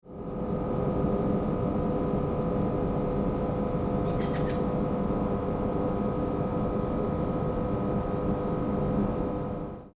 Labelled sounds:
Fieldfare (Turdus pilaris)
- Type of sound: nocturnal flight call
- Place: Loo, Jõelähtme Parish, Harju maakond, Estonia
- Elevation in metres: 40
- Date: 2019-11-18 03:23